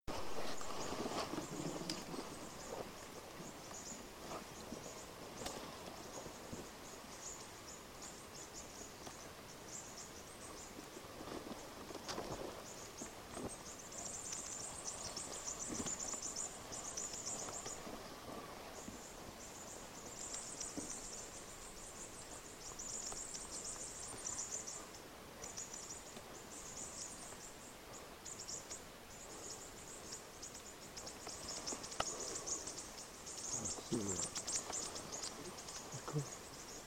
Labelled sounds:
Black Sittella (Daphoenositta miranda)
- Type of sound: call, flight call
- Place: Lake Habbema, Snow Mountains, Papua, Indonesia
- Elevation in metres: 3300
- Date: 2015-06-13 09:30